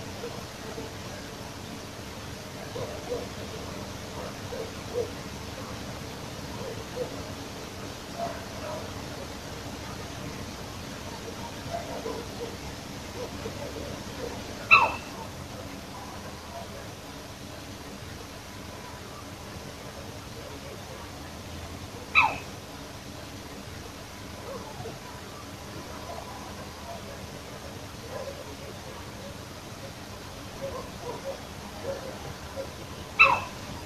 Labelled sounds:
Little Owl (Athene noctua)
- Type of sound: call